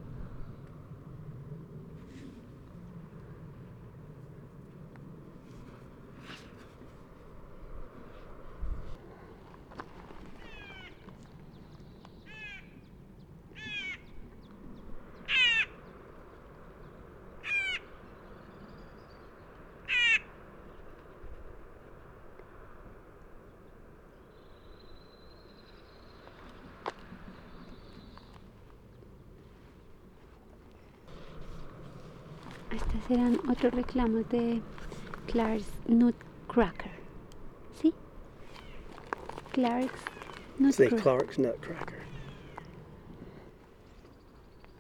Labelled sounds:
Clark's Nutcracker (Nucifraga columbiana)
- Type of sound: song